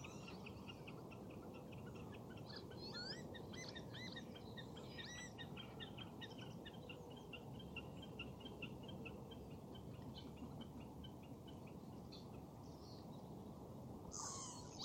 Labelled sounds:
Common Snipe (Gallinago gallinago)
- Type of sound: call